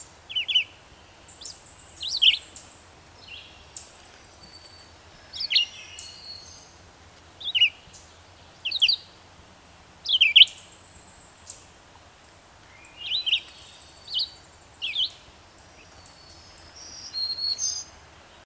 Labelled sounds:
Red-eyed Vireo (Vireo olivaceus)
- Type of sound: song